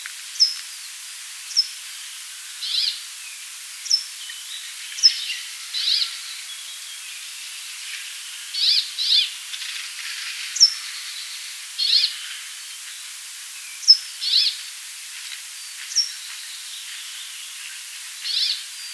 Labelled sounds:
Brambling (Fringilla montifringilla)
- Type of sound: call, song
- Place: Charlottenlund park, Tromsø, Troms og Finnmark, Norway
- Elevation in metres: 110
- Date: 2022-06-01 10:00